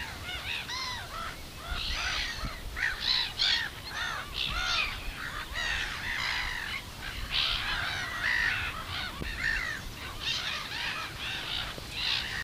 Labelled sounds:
Black-headed Gull (Chroicocephalus ridibundus)
- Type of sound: call